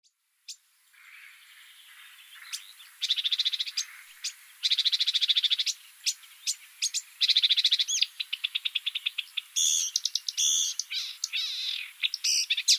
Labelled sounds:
Marsh Warbler (Acrocephalus palustris)
- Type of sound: song
- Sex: male
- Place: Laarne, East Flanders, Flemish Region, Belgium
- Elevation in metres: 5
- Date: 2013-05-30 14:30
- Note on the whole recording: Locatie: Kalkense Meersen, molenmeers, rietboorden en sloten in hooiland